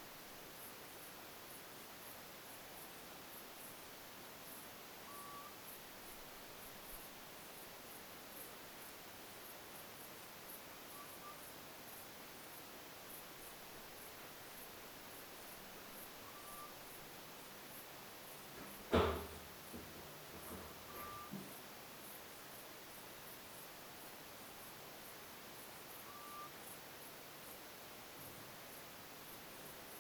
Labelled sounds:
Little Owl (Athene noctua)
- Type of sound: call